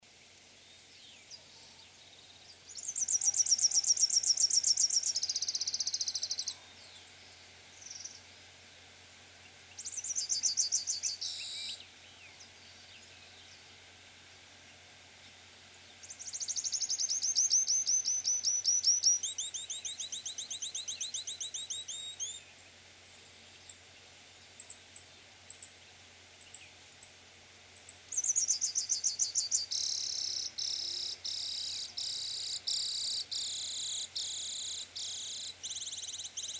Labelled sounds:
Grassland Yellow Finch (Sicalis luteola)
- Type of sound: song
- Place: Olmué, Quinta Región, Chile
- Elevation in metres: 700
- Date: 2012-09-02 10:00